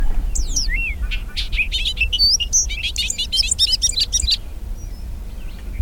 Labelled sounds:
Bobolink (Dolichonyx oryzivorus)
- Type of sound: song
- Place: Michigan, St. Clair County, United States
- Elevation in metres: 250
- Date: 2008-05-29